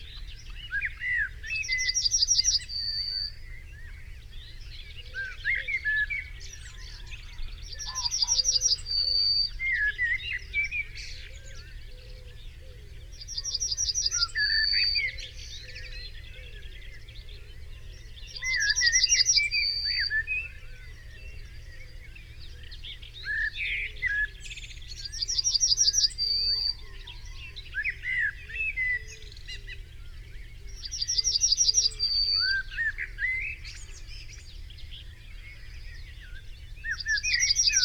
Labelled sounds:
Yellowhammer (Emberiza citrinella)
- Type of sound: song